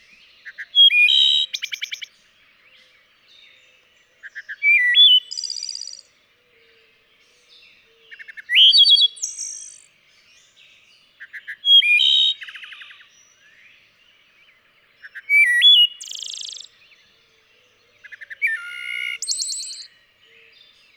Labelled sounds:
Wood Thrush (Hylocichla mustelina)
- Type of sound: dawn song